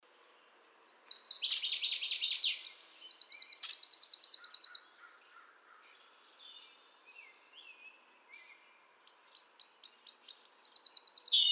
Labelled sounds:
Tennessee Warbler (Leiothlypis peregrina)
- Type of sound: song
- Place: Maxwell Lake, Hinton, Alberta, Canada
- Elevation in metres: 1100
- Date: 2014-06-13 06:58